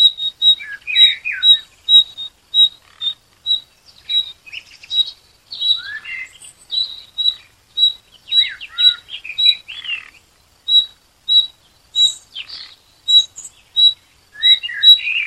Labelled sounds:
Common Nightingale (Luscinia megarhynchos)
- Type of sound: call